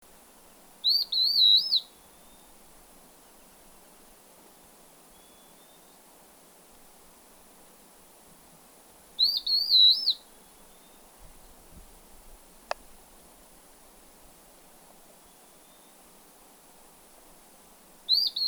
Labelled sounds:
Stripe-backed Antbird (Myrmorchilus strigilatus)
- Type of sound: call, song
- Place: Inhambupe, Bahia, Brazil
- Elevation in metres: 200
- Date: 2014-03-23 6:00
- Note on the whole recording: FCF0808 - Fonoteca Casa da Floresta